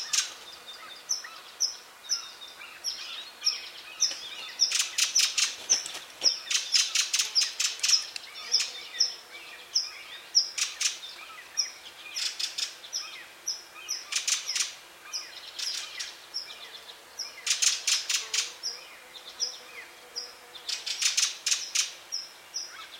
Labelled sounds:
Tree Pipit (Anthus trivialis)